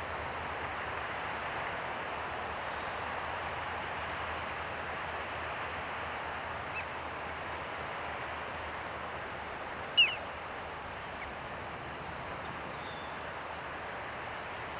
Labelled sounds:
Ruddy Turnstone (Arenaria interpres)